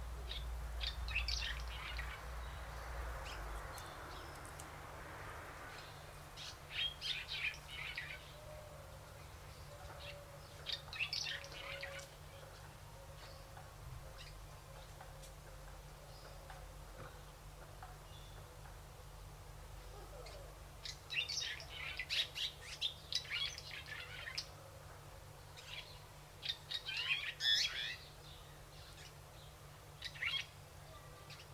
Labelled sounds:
Red-rumped Swallow (Cecropis daurica)